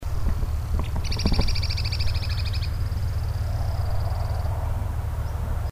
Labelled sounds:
Checkered Woodpecker (Veniliornis mixtus)
- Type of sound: song
- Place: Aeropuerto de la ciudad de Catamarca, Catamarca, Argentina
- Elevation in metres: 200
- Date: 2012-04-25